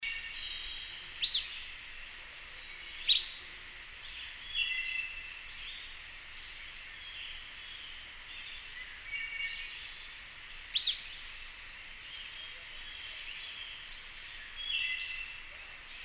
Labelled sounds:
Acadian Flycatcher (Empidonax virescens)
- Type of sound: call
- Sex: female
- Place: Newark, New Castle, Delaware, United States
- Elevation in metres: 60
- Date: 2013-06-09 12:54